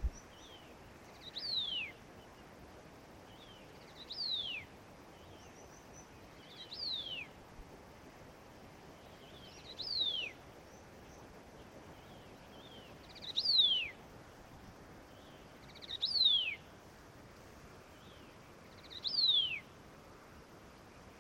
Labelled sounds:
Streaked Laughingthrush (Trochalopteron lineatum)